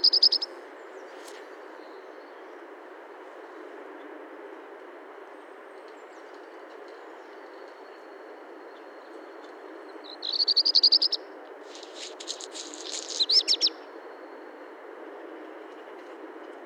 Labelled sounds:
Black Redstart (Phoenicurus ochruros)